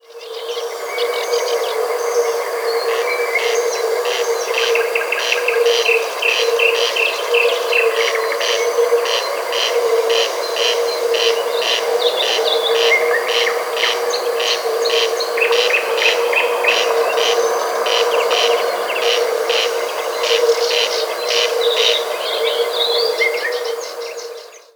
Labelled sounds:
Corn Crake (Crex crex)
- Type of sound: call
- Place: Turaŭ, Žytkavicki rajon, Homieĺskaja voblasć, Belarus
- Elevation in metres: 120
- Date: 2018-05-03 21:00